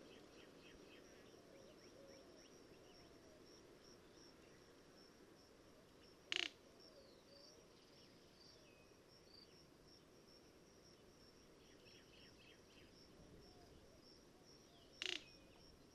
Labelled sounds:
Greater Roadrunner (Geococcyx californianus)
- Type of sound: bill rattle